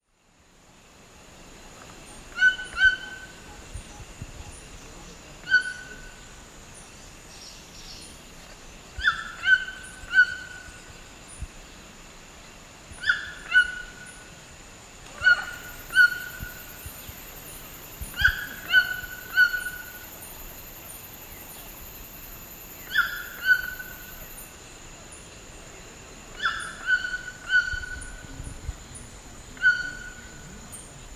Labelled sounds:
White-throated Toucan (Ramphastos tucanus)
- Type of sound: song
- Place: Rio Grande forest reserve, Bolívar, Venezuela
- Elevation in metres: 160
- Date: 2015-02-02 00:00